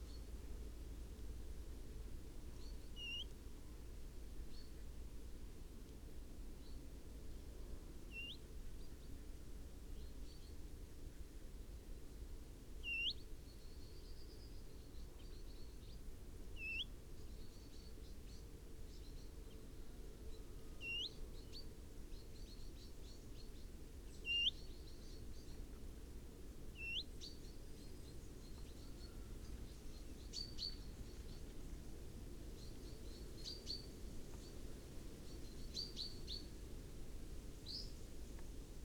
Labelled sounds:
Willow Warbler (Phylloscopus trochilus)
- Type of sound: call